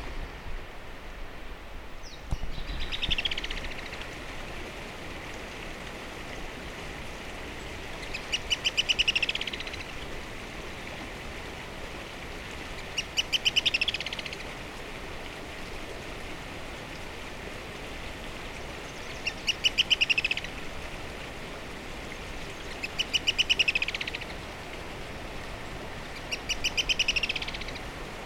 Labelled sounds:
Creamy-crested Spinetail (Cranioleuca albicapilla)
- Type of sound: song